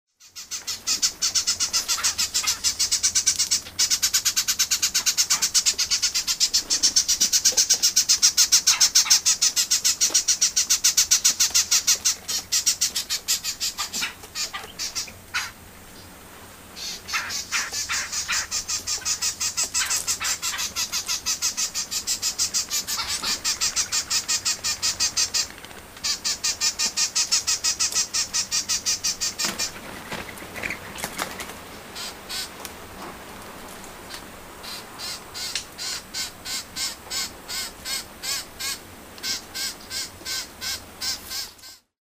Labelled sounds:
White-eyed Vireo (Vireo griseus)
- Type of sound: call
- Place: River Lakes Conservation Area near Viera, Brevard Co, Florida, United States
- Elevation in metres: 0
- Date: 2018-11-29 10:13